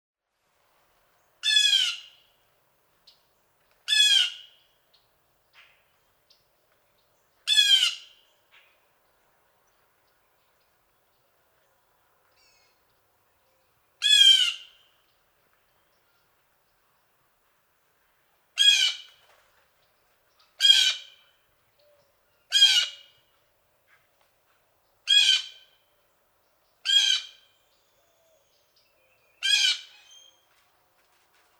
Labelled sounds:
Blue Jay (Cyanocitta cristata)
- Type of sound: call, tapping
- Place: Oak Hammock Trail, Merritt Island NWR, Brevard County, Florida, United States
- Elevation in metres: 0
- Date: 2014-01-19 07:49
- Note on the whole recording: includes tapping for food, moving along the tops of the trees (mostly oak) feeding, one silent bird 15 meters away